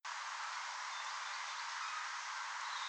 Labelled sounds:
Green Sandpiper (Tringa ochropus)
- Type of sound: nocturnal flight call
- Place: Avignon, Vaucluse, Provence-Alpes-Côte d'Azur, France
- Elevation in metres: 20
- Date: 2020-04-04 21:00